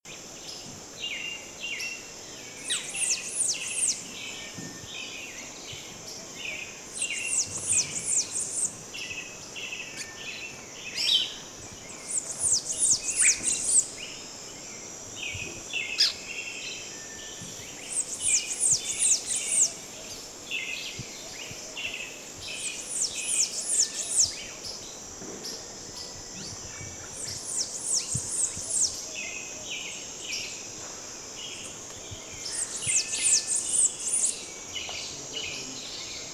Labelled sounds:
Bananaquit (Coereba flaveola)
- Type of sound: song
- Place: Amazonia Lodge, Alto Madre de Dios, Peru
- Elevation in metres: 480
- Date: 2012-10-23 06:28